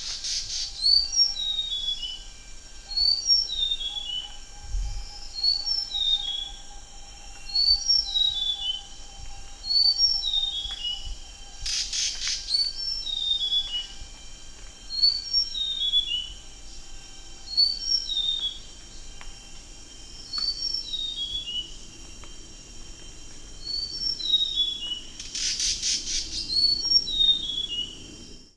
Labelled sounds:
Grey-chested Jungle Flycatcher (Cyornis umbratilis)
- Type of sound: song